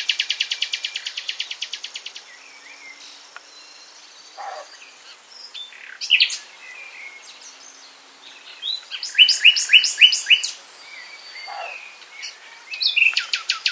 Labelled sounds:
Common Nightingale (Luscinia megarhynchos)
- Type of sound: song